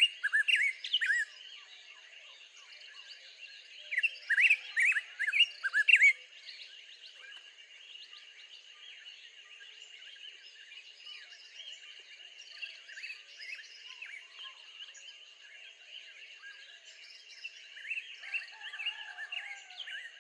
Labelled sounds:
Yellow Grosbeak (Pheucticus chrysopeplus)
- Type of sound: song